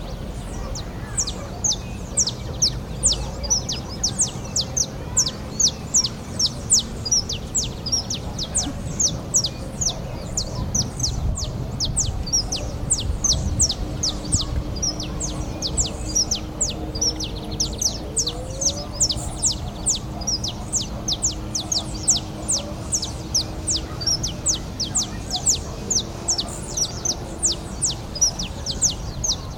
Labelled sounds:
Saffron Finch (Sicalis flaveola)
- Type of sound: song
- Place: Agronomia UFGO - Rio Meia Ponte/Córrego Samambaia., Brazil
- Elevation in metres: 800
- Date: 2020-01-02 16:30